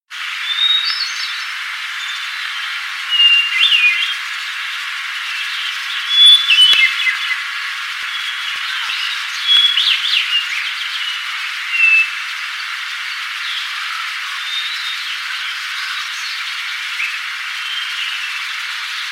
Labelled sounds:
Hermit Thrush (Catharus guttatus)
- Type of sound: song
- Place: Hualapai Mountain Park, Mohave County, Arizona, United States
- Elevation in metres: 2100
- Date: 2015-06-13 10:00
- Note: Amplification, low and high pass filters used in Audacity. I think there might be Western Tanager and Dark-eyed Junco singing in the background, but not positive